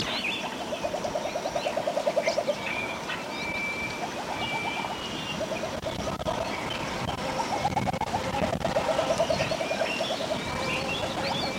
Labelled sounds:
Spotless Crake (Zapornia tabuensis)
- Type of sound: song
- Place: near Deniliquin, Australia
- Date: 2000-01-03
- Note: Previously published on AVoCet as AV5539. Certainty: 100%. ID determined by: not specifically indicated; recordist normally sees birds recorded and indicates if any question; matches cut in FGAB. GPS: GeoHack. could be call